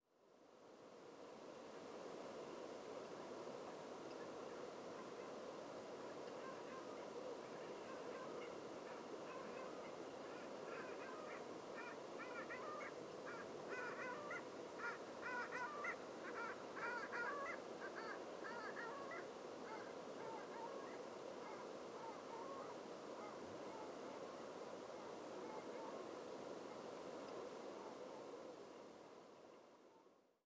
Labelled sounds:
Long-tailed Duck (Clangula hyemalis)
- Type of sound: nocturnal flight call
- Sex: male
- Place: Landsort, Nynäshamn Municipality, Stockholms län, Sweden
- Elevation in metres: 10
- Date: 2023-05-18 23:30